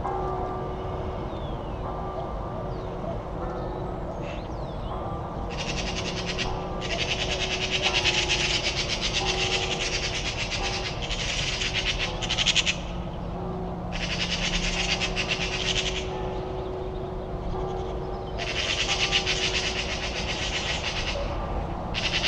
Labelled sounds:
Eurasian Magpie (Pica pica)
- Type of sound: call